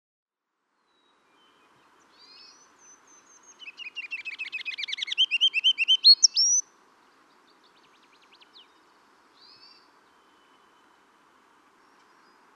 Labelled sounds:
Ruby-crowned Kinglet (Corthylio calendula)
- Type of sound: song
- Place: Exit Glacier road, Seward, Kenai Peninsula Borough, Alaska, United States
- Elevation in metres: 70
- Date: 2016-06-04 18:00